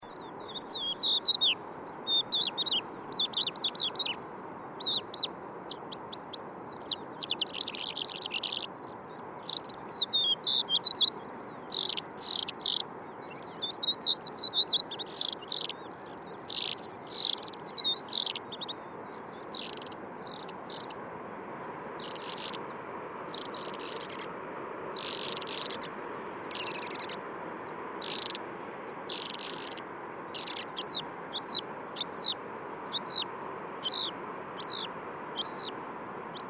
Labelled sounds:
Mediterranean Short-toed Lark (Alaudala rufescens)
- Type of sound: song, song in flight
- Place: La Tancada, Delta de l'Ebre, Catalunya, Spain
- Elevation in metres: 0
- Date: 2021-03-28 08:00